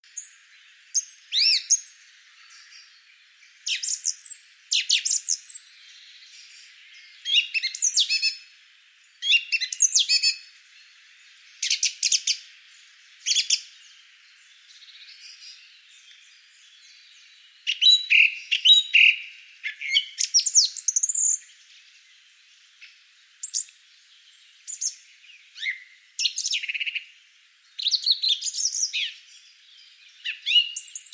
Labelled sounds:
Song Thrush (Turdus philomelos)
- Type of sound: song
- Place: Gampelen, Erlach District, Canton of Bern, Switzerland
- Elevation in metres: 460
- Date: 2016-03-26 09:00